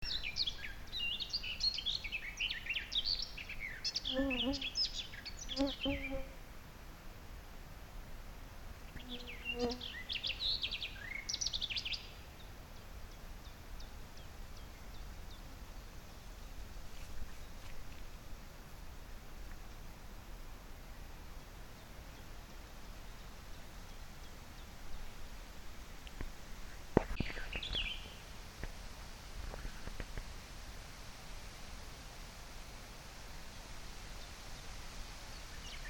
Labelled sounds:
Garden Warbler (Sylvia borin)
- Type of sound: song
- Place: Smārdes pagasts, Engure Municipality, Latvia
- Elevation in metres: 10
- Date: 2019-06-29 03:00
- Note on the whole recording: Mixed forest (Picea abies x Betula x Pinus sylvestris) near a track. It was the first time I heard S. borin in Baltic region